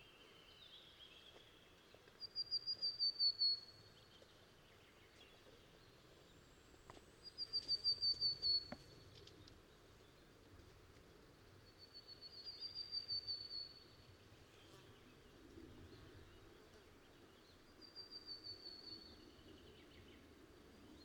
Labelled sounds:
Willow Tit (Poecile montanus)
- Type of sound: song